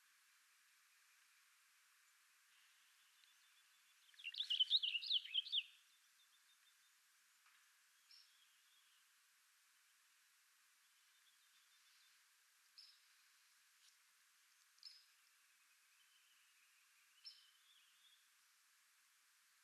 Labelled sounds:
Cassin's Finch (Haemorhous cassinii)
- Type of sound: song